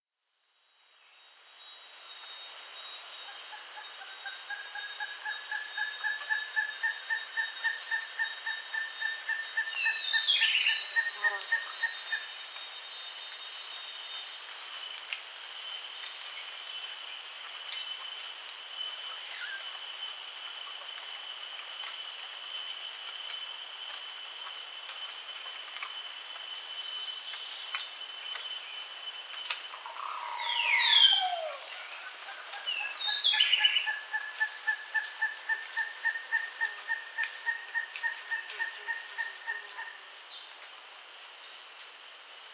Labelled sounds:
Grey-headed Kite (Leptodon cayanensis)
- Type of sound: song
- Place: Finca La Fortuna, Vereda Caribabare, Tame, Arauca, Colombia
- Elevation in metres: 300
- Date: 2015-03-31 09:10
- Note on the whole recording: ID by Dan Lane. One bird singing in mature forest (eastern foothills of the eastern slope), at +50 m to mic. Tascam DR-100MKII, Sennheiser ME66. Reference: 150331_2246